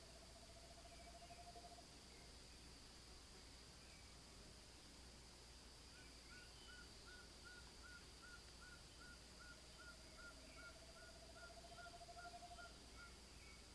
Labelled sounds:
Andean Pygmy Owl (Glaucidium jardinii)